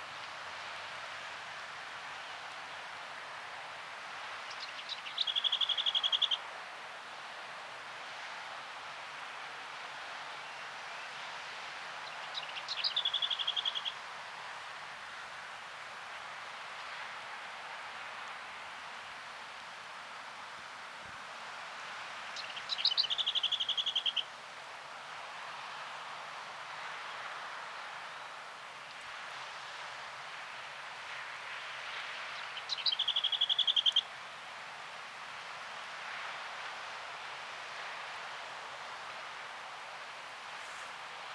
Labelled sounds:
Lesser Whitethroat (Curruca curruca)